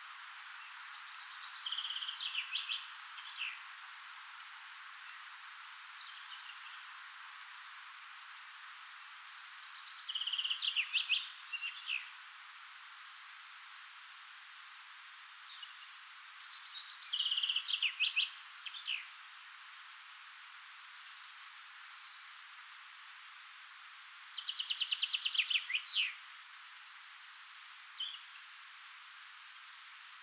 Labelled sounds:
Common Chaffinch (Fringilla coelebs)
- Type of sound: song